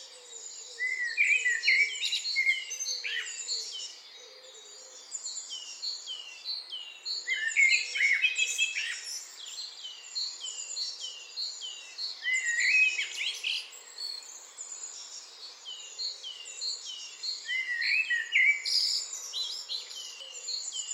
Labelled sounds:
Common Blackbird (Turdus merula)
- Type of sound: song